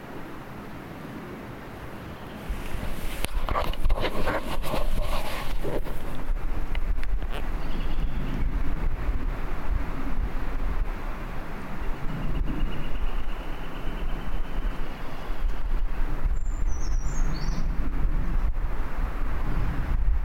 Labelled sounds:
Brown Creeper (Certhia americana)
- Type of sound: song